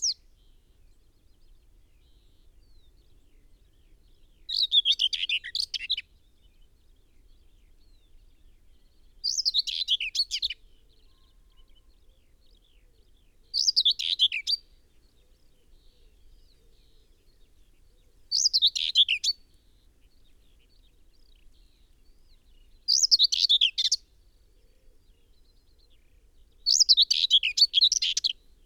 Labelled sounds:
Common Whitethroat (Curruca communis)
- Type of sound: song